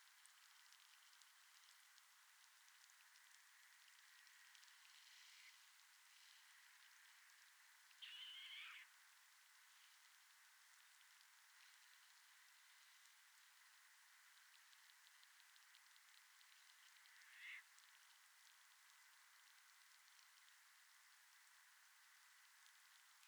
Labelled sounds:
Short-eared Owl (Asio flammeus)